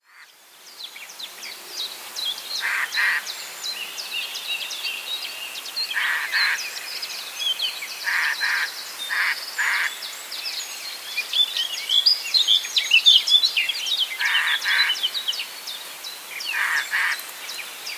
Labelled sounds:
Eurasian Jay (Garrulus glandarius)
- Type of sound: call
- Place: Les Sagnes, France
- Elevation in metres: 1000
- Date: 2011-03-04 09:00